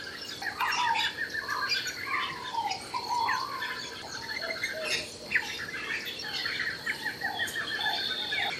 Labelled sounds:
Barred Antshrike (Thamnophilus doliatus)
- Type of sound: song
- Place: Aparecida de Goiânia, Viveiro Madeira Real, Goiás, Brazil
- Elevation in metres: 750
- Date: 2022-02-26 6:36